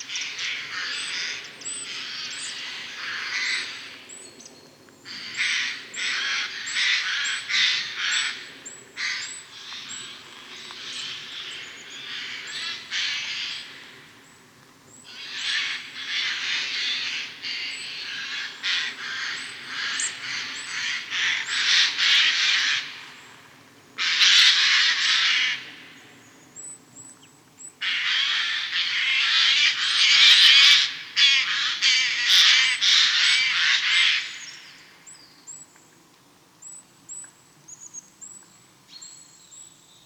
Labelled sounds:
Eurasian Jay (Garrulus glandarius)